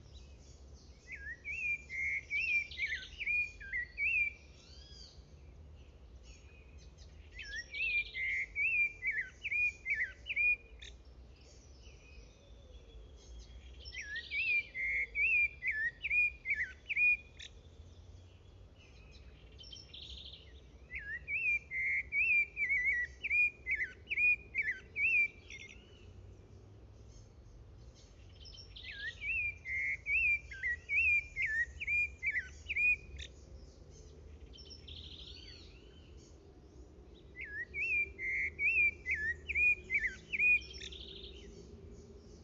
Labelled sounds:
Rufous-bellied Thrush (Turdus rufiventris)
- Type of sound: song
- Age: adult
- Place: Campus UFSC, Santa Catarina Island (near Florianópolis), Florianópolis, Santa Catarina, Brazil
- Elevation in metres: 10
- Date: 2021-10-02 08:27
- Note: Parabolic System GM01 and Omnidirecional Mic Boya BY-M1